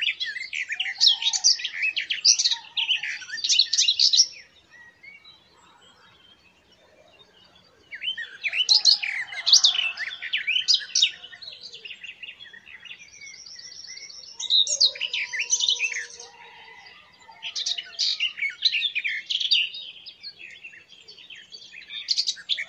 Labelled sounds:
Garden Warbler (Sylvia borin)
- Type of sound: song